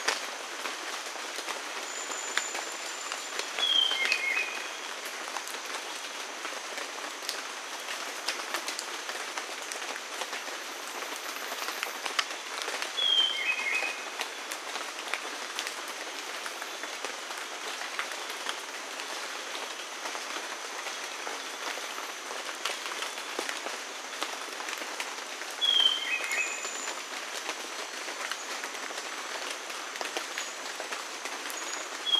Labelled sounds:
White-breasted Wood Wren (Henicorhina leucosticta)
- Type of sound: song